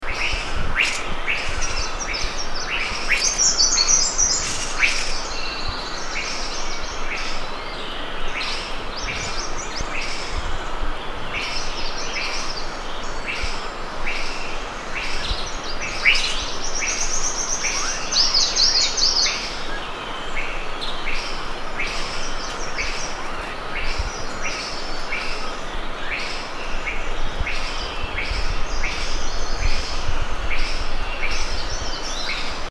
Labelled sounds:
Coral-billed Scimitar Babbler (Pomatorhinus ferruginosus)
- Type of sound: call
- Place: Eaglenest Wildlife Sanctuary, Arunachal Pradesh, India
- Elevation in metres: 1300
- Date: 2012-04-26 15:30
- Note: Natural calls - two birds. Seen with food so presumably nesting nearby